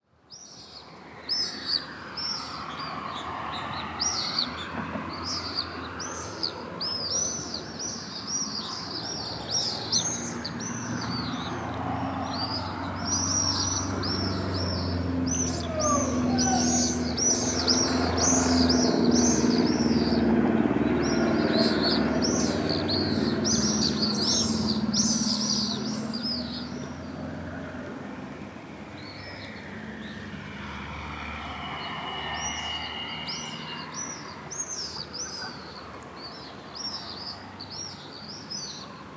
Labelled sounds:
Pallid Swift (Apus pallidus)
- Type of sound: flight call
- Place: Tavira (Porto de Pesca), Tavira, Faro, Portugal
- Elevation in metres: 0
- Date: 2022-06-18 20:38